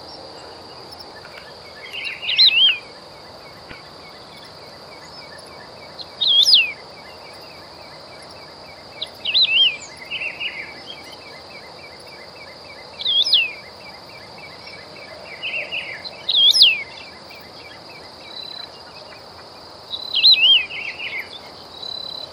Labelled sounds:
Wedge-tailed Grass Finch (Emberizoides herbicola)
- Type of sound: song